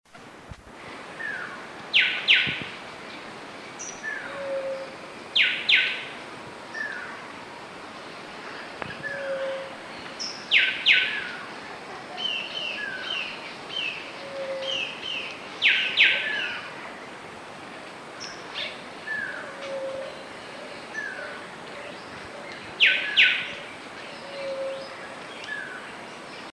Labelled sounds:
Buff-breasted Wren (Cantorchilus leucotis)
- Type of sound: call
- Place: Cumaceba Lodge, Loreto, Peru
- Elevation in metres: 100
- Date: 2014-09-25 14:35